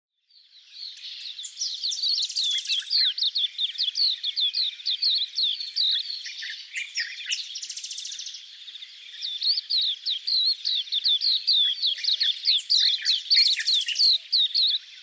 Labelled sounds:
Pale White-eye (Zosterops flavilateralis)